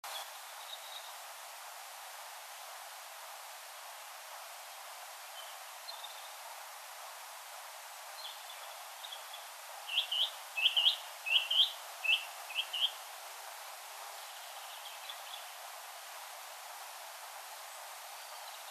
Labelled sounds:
Song Thrush (Turdus philomelos)
- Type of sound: song
- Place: Siebentischwald, Augsburg, Bavarian Swabia, Bavaria -weLAGERÄ-kl.tan2, Germany
- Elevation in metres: 500
- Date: 2016-05-09 19:00